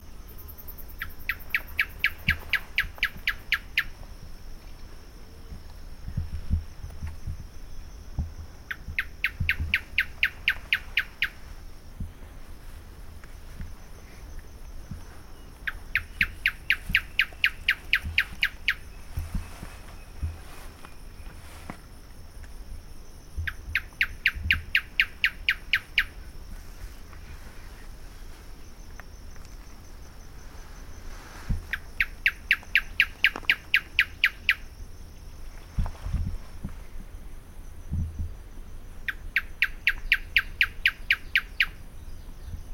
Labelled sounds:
Elegant Crescentchest (Melanopareia elegans)
- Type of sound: call
- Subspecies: elegans
- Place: Via Antigua a Linderos, Barrio Linderos. Just west of Sendero El Limo. West of Vilcabamba, Loja, Ecuador
- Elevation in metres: 1600
- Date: 2020-02-04 17:43